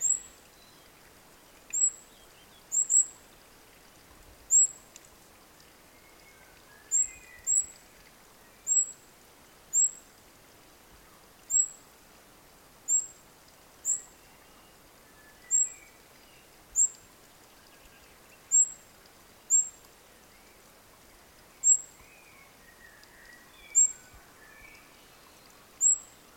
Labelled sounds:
Goldcrest (Regulus regulus)
- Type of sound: call